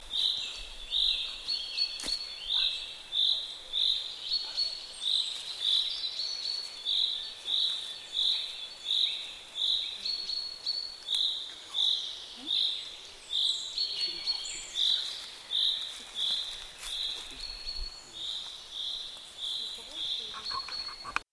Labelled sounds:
Common Chaffinch (Fringilla coelebs)
- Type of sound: call
- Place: Aggtelek National Park, Hungary
- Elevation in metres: 350
- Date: 2010-05-14 10:00